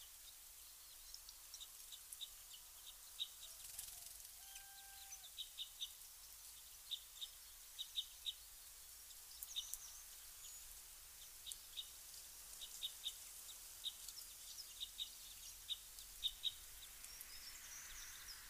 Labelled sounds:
Red Crossbill (Loxia curvirostra)